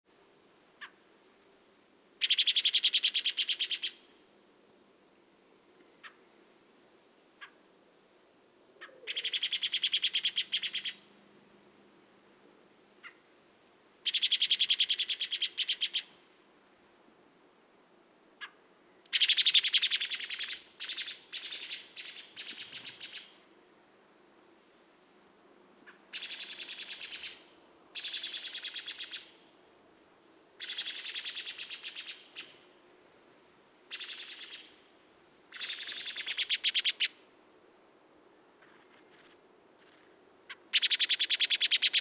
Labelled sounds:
Song Thrush (Turdus philomelos)
- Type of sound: alarm call
- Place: Tivedens National Park, Västergötland, Sweden
- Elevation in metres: 170
- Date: 2011-07-14 06:33